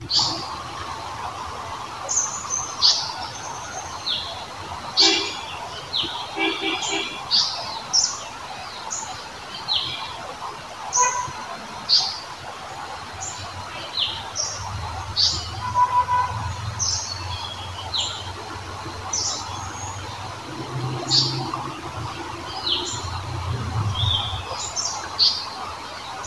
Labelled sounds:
Indian Paradise Flycatcher (Terpsiphone paradisi)
- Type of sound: call
- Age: adult
- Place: Alagarmalai R.F., Madurai, Tamil Nadu, India
- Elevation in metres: 360
- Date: 2021-11-14 17:30